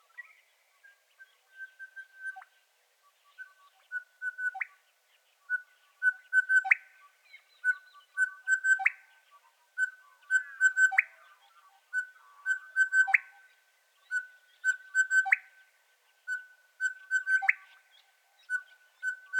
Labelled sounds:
Crested Bellbird (Oreoica gutturalis)
- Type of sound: song